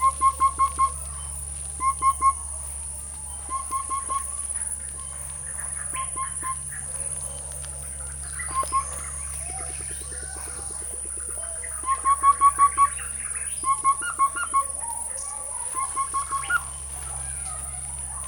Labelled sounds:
White-spotted Flufftail (Sarothrura pulchra)